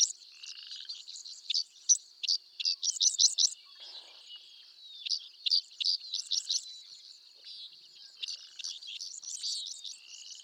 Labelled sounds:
Dickcissel (Spiza americana)
- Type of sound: dawn song